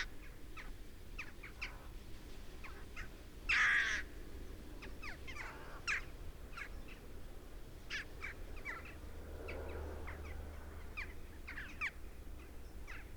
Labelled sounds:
Rook (Corvus frugilegus)